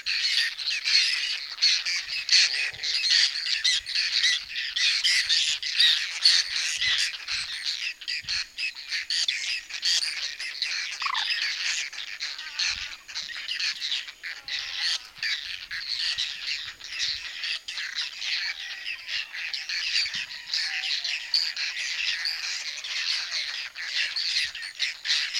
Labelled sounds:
Whiskered Tern (Chlidonias hybrida)
- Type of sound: call